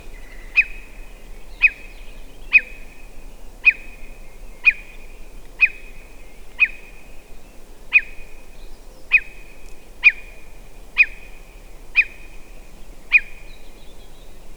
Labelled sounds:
Eurasian Curlew (Numenius arquata)
- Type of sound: alarm call
- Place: Väster-Stormyran, Lycksele, Västerbottens, Sweden
- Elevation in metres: 460
- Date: 2021-06-25 23:28
- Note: SNR 44dB(ISO/ITU)